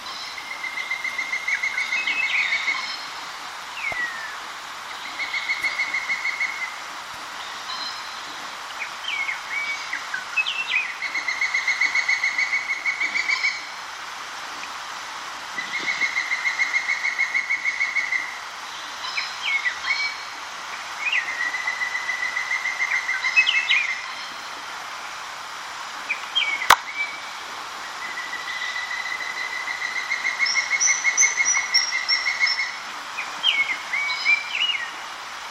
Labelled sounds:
Crowned Eagle (Stephanoaetus coronatus)
- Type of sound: call
- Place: Port Alfred, Western District, Eastern Cape, South Africa
- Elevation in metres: 190
- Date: 2019-03-10 10:30
- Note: Chick on nest